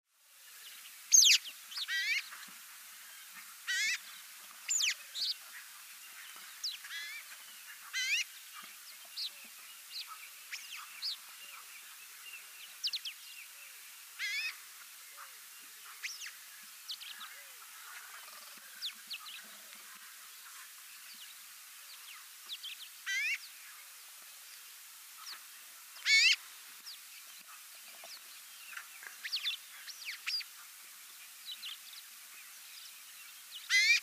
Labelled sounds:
Rufous-tailed Weaver (Histurgops ruficauda)
- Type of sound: call
- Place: Tarangire National Park, Manyara, Tanzania
- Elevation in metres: 1200
- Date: 2011-11-11 07:32